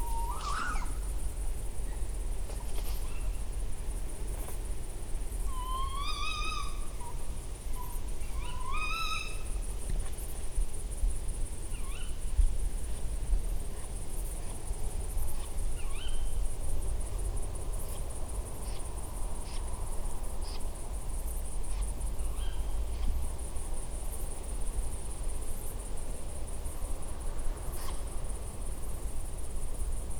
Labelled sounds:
Tawny Owl (Strix aluco)